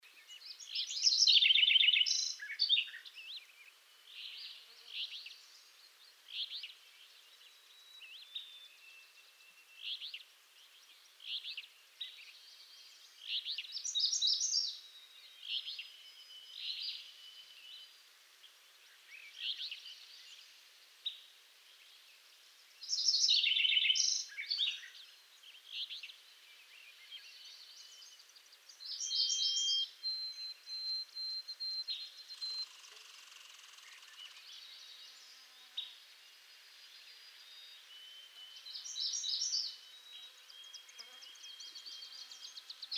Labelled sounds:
Lincoln's Sparrow (Melospiza lincolnii)
- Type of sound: song
- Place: Luyben Mainline Access Road, Liard Highway, British Columbia, Canada
- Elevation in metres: 600
- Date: 2014-06-16 06:29